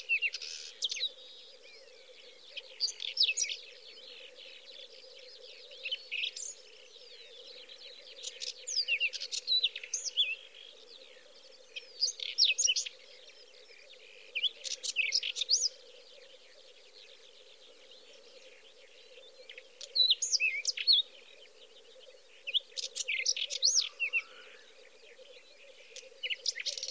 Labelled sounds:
Whinchat (Saxicola rubetra)
- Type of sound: song